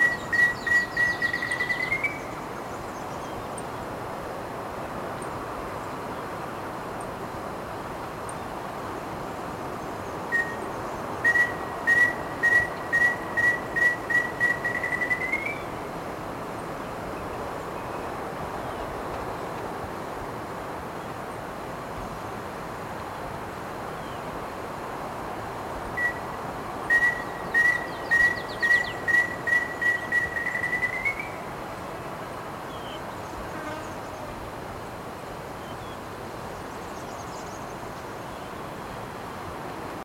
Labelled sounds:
Chestnut-naped Antpitta (Grallaria nuchalis)
- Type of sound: song